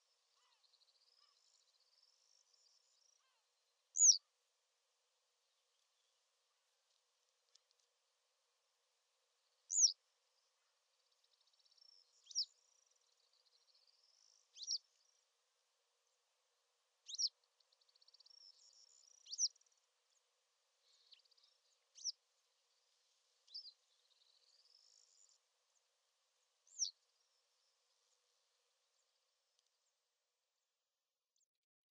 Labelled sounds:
Western Yellow Wagtail (Motacilla flava)
- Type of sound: call